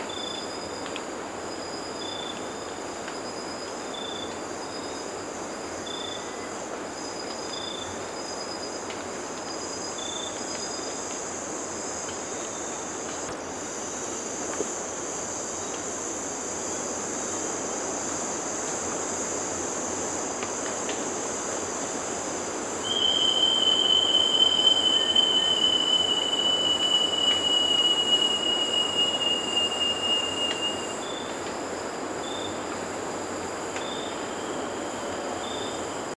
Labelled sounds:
Wing-banded Wren (Microcerculus bambla)
- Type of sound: song